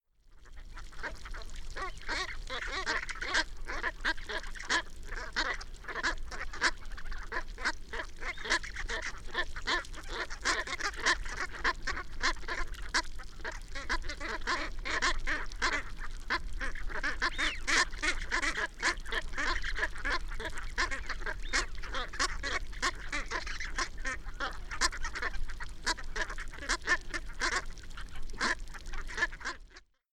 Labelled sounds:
Brant Goose (Branta bernicla)
- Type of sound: call
- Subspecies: bernicla
- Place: Sylt, Schleswig-Holstein, Germany
- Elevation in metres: 0
- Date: 2016-10-23 12:30